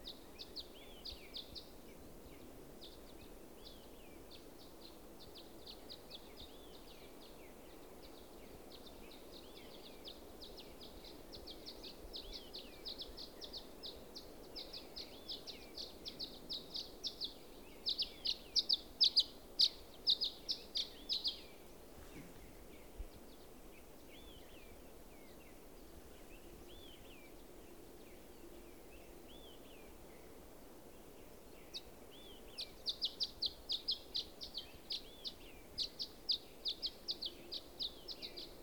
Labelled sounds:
Violet-green Swallow (Tachycineta thalassina)